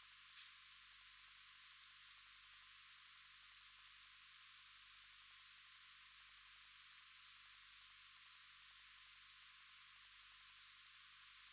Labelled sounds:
Uromenus maroccanus
- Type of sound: calling song